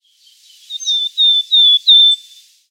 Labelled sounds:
Willow Tit (Poecile montanus)
- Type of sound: song
- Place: Levanger, Nord-Trøndelag, Norway
- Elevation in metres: 260
- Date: 2017-04-02 07:00